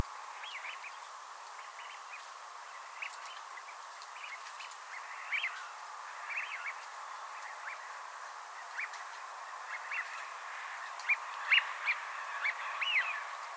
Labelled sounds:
Eurasian Wigeon (Mareca penelope)
- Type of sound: flight call
- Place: Maarn, Utrechtse Heuvelrug, Utrecht, Netherlands
- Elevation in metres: 10
- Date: 2018-03-29 04:00